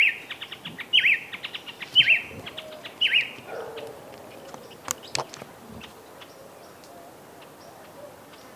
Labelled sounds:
White-gaped Honeyeater (Stomiopera unicolor)
- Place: Coconut Grove, City of Darwin, Northern Territory, Australia
- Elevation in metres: 10
- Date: 2023-07-05 12:30